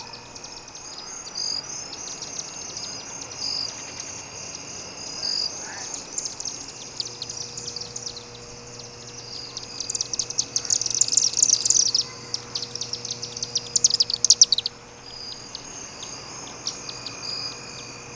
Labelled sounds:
Chimney Swift (Chaetura pelagica)
- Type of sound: call